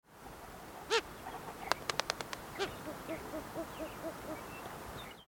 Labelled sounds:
Short-eared Owl (Asio flammeus)
- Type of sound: call, song
- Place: Revelstoke, Columbia-Shuswap, British Columbia, Canada
- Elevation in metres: 440
- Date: 2016-06-16 08:30